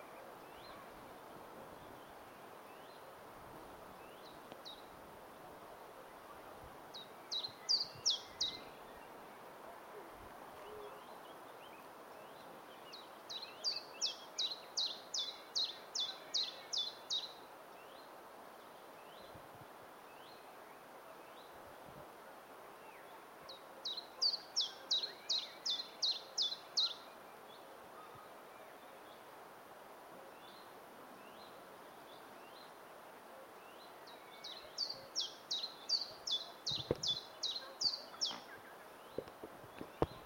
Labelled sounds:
Common Chiffchaff (Phylloscopus collybita)
- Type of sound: song